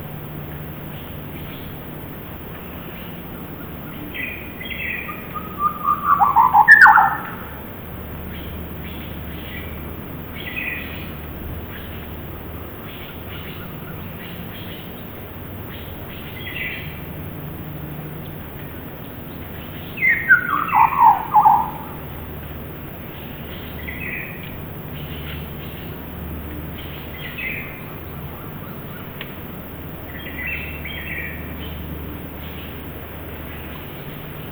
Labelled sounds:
Andaman Shama (Copsychus albiventris)
- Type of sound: song